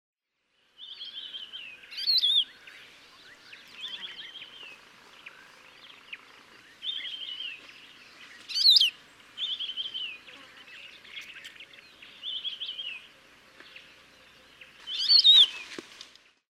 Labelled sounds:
Southern Grosbeak-Canary (Crithagra buchanani)
- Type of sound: call
- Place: Near Lembeni, Kilimanjaro, Tanzania
- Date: 2019-10-31 09:00